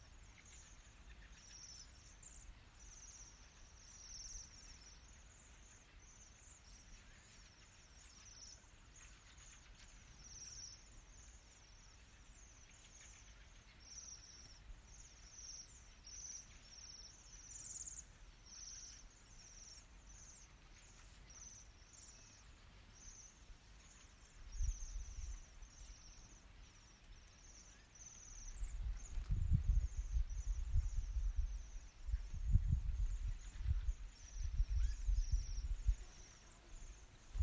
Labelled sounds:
Bohemian Waxwing (Bombycilla garrulus)
- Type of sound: call